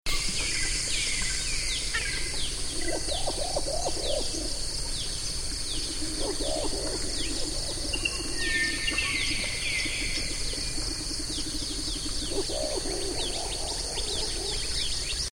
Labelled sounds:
Green Imperial Pigeon (Ducula aenea)
- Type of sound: song
- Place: Linggi, Simeulue, Indonesia
- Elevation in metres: 60
- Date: 2001-11-28